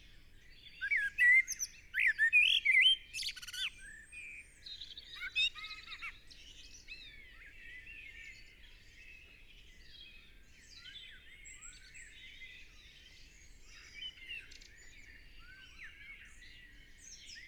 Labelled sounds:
Common Blackbird (Turdus merula)
- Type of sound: song